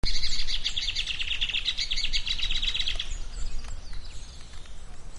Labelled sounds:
Band-tailed Hornero (Furnarius figulus)
- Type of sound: call
- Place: Reserva Ecológica de Guapi Açu (REGUA), RJ, Brazil
- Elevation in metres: 30
- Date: 2011-11-15 12:41
- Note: Brief excerpt of chorus. Recorded from footpaths around the large wetlands